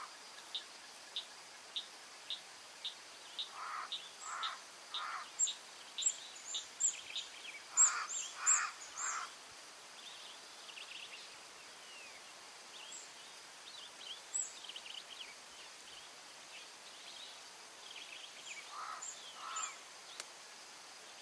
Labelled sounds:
Swee Waxbill (Coccopygia melanotis)
- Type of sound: call